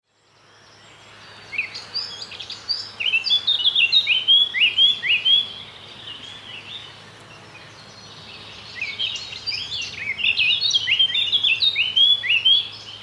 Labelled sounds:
Eurasian Blackcap (Sylvia atricapilla)
- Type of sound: song
- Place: NSG Lauffener Neckarschlinge, Baden-Württemberg, Germany
- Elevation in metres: 170
- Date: 2015-05-14
- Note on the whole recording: Brush at the edge of the pond. Noon